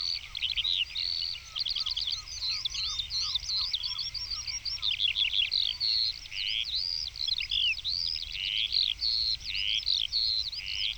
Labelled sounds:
Eurasian Skylark (Alauda arvensis)
- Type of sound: song